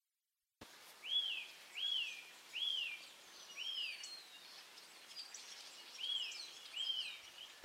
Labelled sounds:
Eurasian Nuthatch (Sitta europaea)
- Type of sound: call
- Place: 01630 Sergy, France
- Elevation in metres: 550
- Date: 2012-03-23 11:00